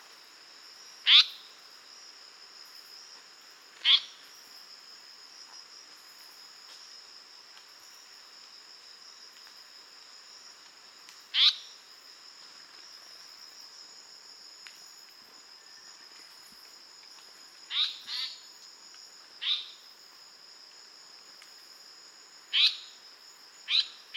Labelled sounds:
Japanese Paradise Flycatcher (Terpsiphone atrocaudata)
- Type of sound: call and song